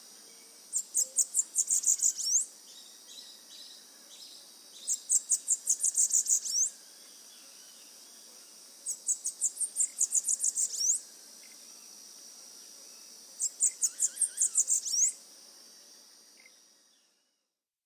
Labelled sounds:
Bananaquit (Coereba flaveola)
- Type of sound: song
- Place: Reserva Ecológica de Guapi Açu (REGUA), RJ, Brazil
- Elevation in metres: 30
- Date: 2015-11-07 11:30